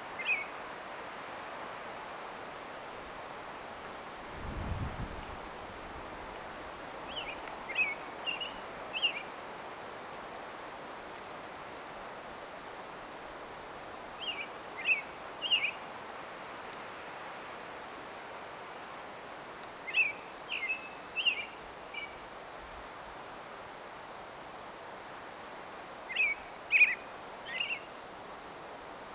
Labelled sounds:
American Robin (Turdus migratorius)